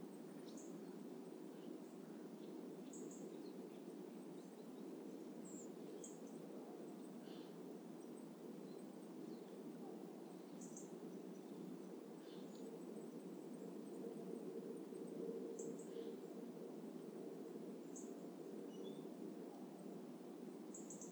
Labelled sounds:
Marsh Tit (Poecile palustris)